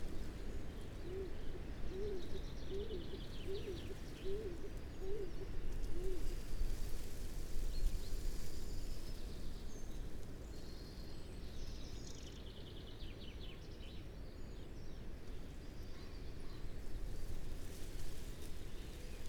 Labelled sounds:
Stock Dove (Columba oenas)
- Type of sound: call
- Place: Ryedale District (near Helperthorpe), North Yorkshire, England, United Kingdom
- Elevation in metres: 70
- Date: 2017-03-30 06:32
- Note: Stock dove calls ... not filtered ... parabolic ... background noise ... a bit blustery